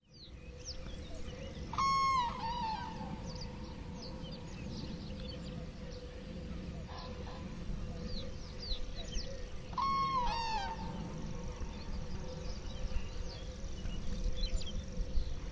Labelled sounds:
Common Crane (Grus grus)
- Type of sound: call
- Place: Gmina Krośnice (near Lędzina), milicki, Lower Silesian Voivodeship, Poland
- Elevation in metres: 130
- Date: 2012-05-11 19:27
- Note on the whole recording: Call of pairs